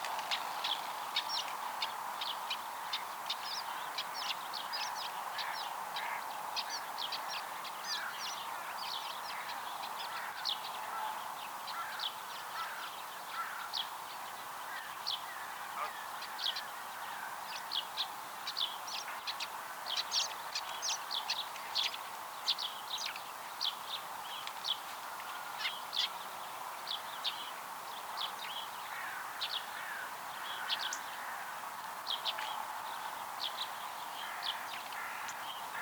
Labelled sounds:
Eurasian Tree Sparrow (Passer montanus)